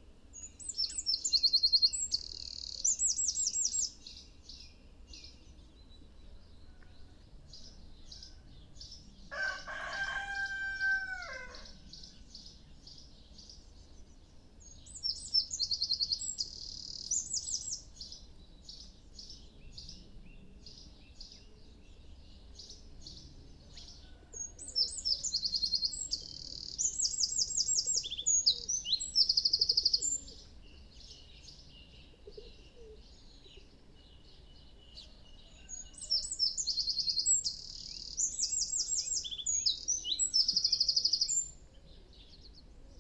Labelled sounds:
Eurasian Wren (Troglodytes troglodytes)
- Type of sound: song